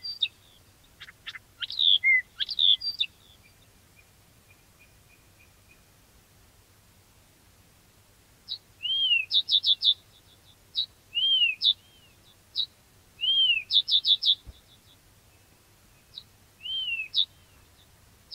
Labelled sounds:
Blyth's Reed Warbler (Acrocephalus dumetorum)